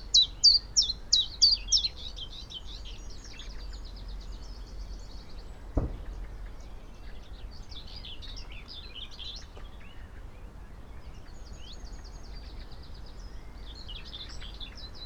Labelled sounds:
Common Chiffchaff (Phylloscopus collybita)